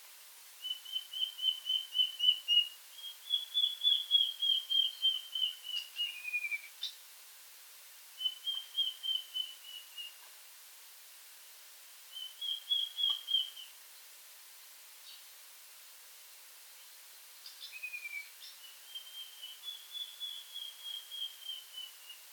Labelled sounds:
Black-faced Antbird (Myrmoborus myotherinus)
- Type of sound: song